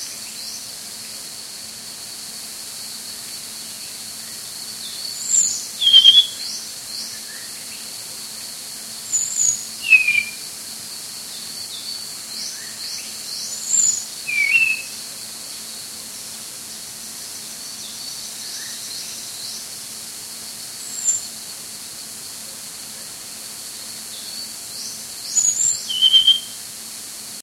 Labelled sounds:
Blue-breasted Blue Flycatcher (Cyornis herioti)
- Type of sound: song